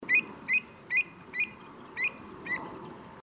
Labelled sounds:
Pied Avocet (Recurvirostra avosetta)
- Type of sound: alarm call
- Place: Medway, England, United Kingdom
- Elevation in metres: 0
- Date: 2015-05-03 09:00